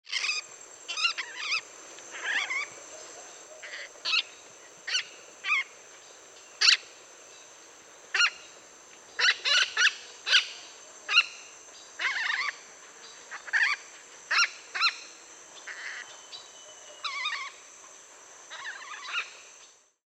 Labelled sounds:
Red-bellied Macaw (Orthopsittaca manilatus)
- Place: Colakreek, Para, Suriname
- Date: 2014-03-21 16:00